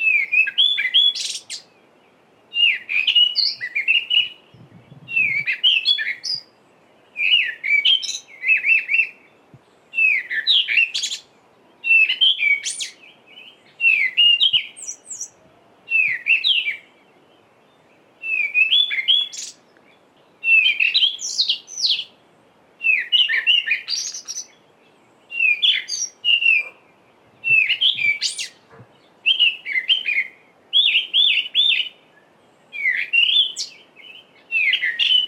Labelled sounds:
Cape Robin-Chat (Cossypha caffra)
- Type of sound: dawn song